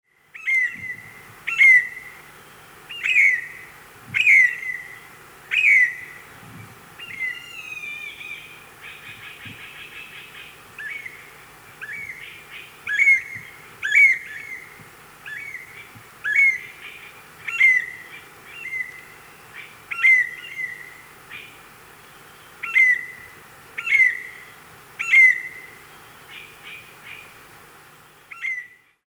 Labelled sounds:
Subtropical Cacique (Cacicus uropygialis)
- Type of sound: alarm call
- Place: Napo: upper Cordillera de los Huacamayos, Ecuador
- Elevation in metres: 2300
- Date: 1995-11-25 09:30
- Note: Moore et al. 2013: Bird Sounds of Ecuador DVD At presence of raptor